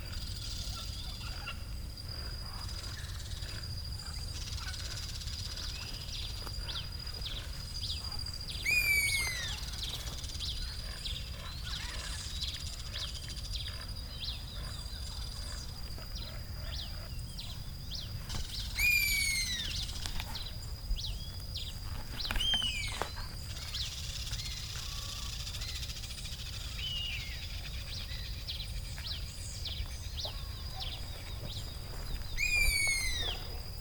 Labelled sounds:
Grey-lined Hawk (Buteo nitidus)